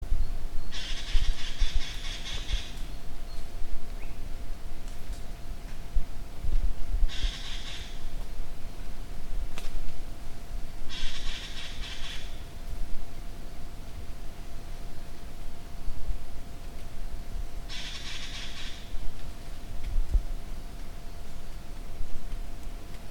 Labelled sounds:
San Blas Jay (Cyanocorax sanblasianus)
- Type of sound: call
- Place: La Bajada, San Blas, Nayarit, Mexico
- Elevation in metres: 280
- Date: 2013-01-18 10:00